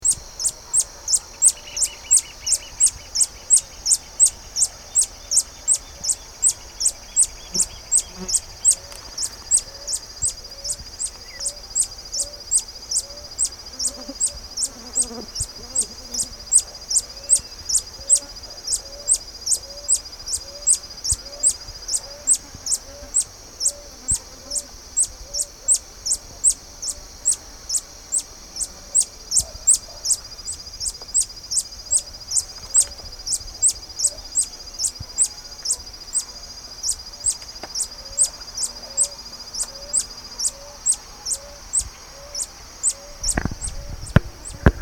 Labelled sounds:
Planalto Hermit (Phaethornis pretrei)
- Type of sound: song
- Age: adult
- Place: Santa Terezinha de Itaipu, Santa Terezinha de Itaipu, Paraná, Brazil
- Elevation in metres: 280
- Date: 2020-08-01 17:24